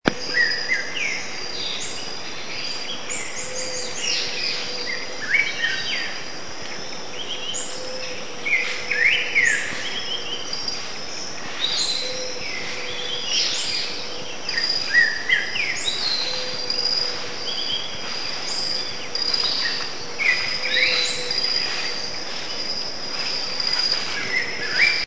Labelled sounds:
Black-throated Grosbeak (Saltator fuliginosus)
- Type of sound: song
- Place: Engenho Cachoeira Linda, Barreiros, Pernambuco, Brazil
- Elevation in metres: 30
- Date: 2005-12-29 9:30
- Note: canopy, in a secondary atlantic forest fragment